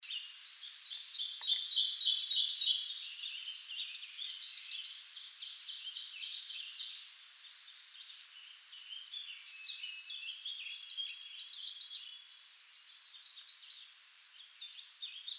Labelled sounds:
Ovenbird (Seiurus aurocapilla)
- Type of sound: song
- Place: Luyben Mainline Access Road, Liard Highway, British Columbia, Canada
- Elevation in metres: 600
- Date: 2014-06-16 08:58